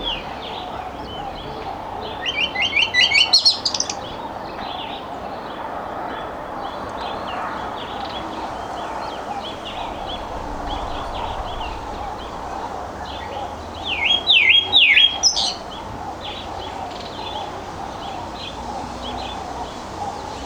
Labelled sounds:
Karoo Thrush (Turdus smithi)
- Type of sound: song